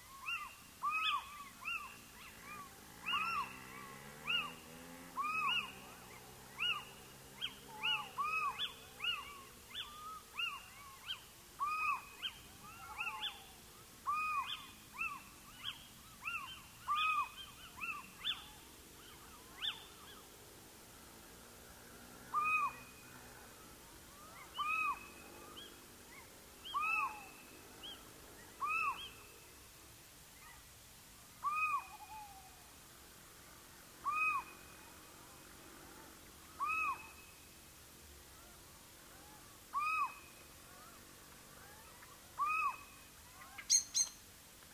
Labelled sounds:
Little Owl (Athene noctua)